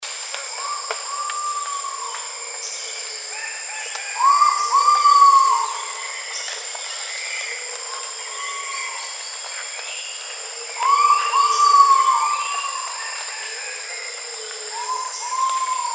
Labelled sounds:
Ivory-breasted Pitta (Pitta maxima)
- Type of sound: song
- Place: north of Weda Resort, Central Halmahera, North Maluku (approx location), Indonesia
- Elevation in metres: 120
- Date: 2016-10-07 09:00